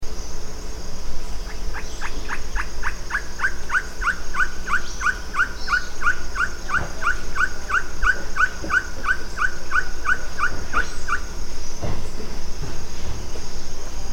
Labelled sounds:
Ferruginous Pygmy Owl (Glaucidium brasilianum)
- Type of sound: song
- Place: Reserva Ecológica de Guapi Açu (REGUA), RJ, Brazil
- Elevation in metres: 30
- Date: 2014-08-25 09:31
- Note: Bird calling from large trees along entrance road near main volunteer grounds. Signal amplified several dB